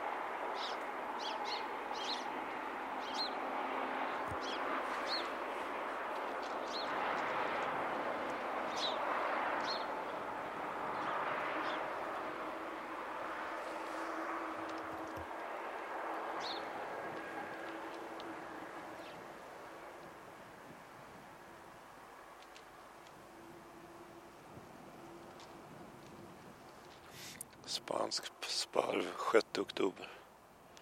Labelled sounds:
Spanish Sparrow (Passer hispaniolensis)
- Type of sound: call